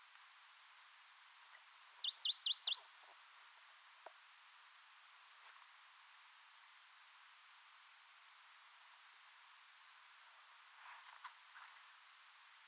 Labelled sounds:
Dusky Warbler (Phylloscopus fuscatus)
- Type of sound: song